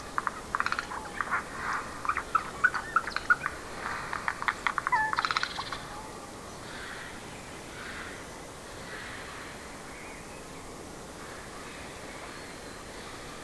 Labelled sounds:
Eurasian Jay (Garrulus glandarius)